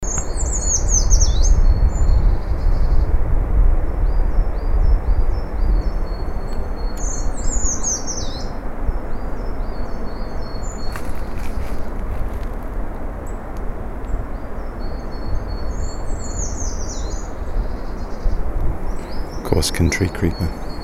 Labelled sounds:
Eurasian Treecreeper (Certhia familiaris)
- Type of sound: song
- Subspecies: corsa
- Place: Calenzana, Haute-Corse, Corse, France
- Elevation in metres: 550
- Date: 2018-04-30 11:30